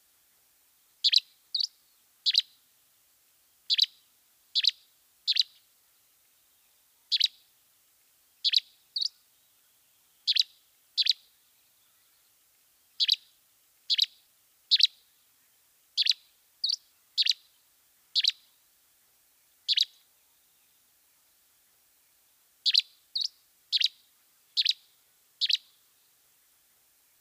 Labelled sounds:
American Grey Flycatcher (Empidonax wrightii)
- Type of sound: dawn song